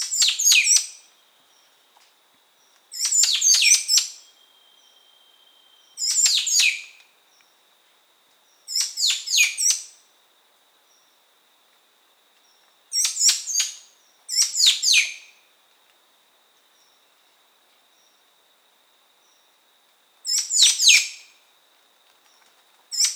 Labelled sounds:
Malia (Malia grata)
- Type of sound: call